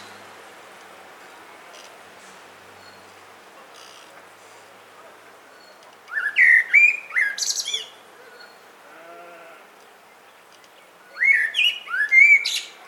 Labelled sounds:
Common Blackbird (Turdus merula)
- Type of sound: song